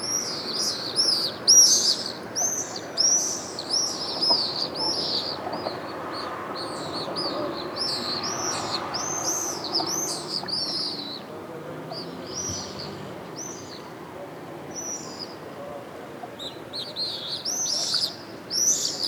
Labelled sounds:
Pallid Swift (Apus pallidus)
- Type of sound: flight call